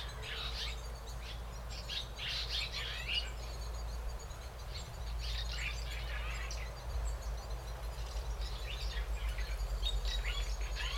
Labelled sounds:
Red-rumped Swallow (Cecropis daurica)